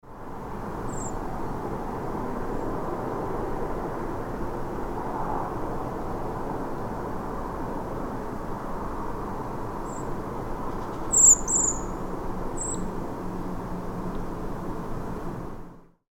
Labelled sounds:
Common Blackbird (Turdus merula)
- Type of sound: nocturnal flight call
- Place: Pihlajamäki, Helsinki, Uusimaa, Finland
- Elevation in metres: 40
- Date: 2022-03-17 03:12